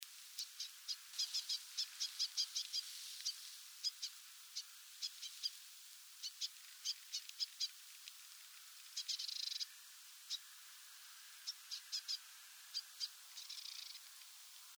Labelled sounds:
Asian Desert Warbler (Curruca nana)
- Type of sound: alarm call, call
- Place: KM76, Arava Valley, South District, Israel
- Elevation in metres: 200
- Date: 2023-01-12 12:30